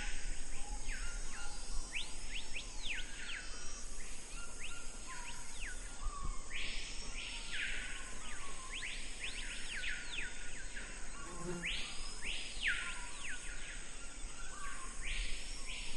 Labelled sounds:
Screaming Piha (Lipaugus vociferans)
- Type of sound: song